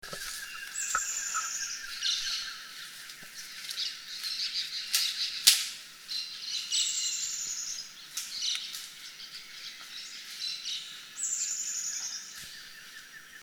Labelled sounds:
Ornate Stipplethroat (Epinecrophylla ornata)
- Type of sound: song
- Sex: male
- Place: Purus River, Boca do Acre, State of Amazonas, Brazil
- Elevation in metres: 150
- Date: 2017-07-21 06:30
- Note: FCF02228 - Fonoteca Casa da Floresta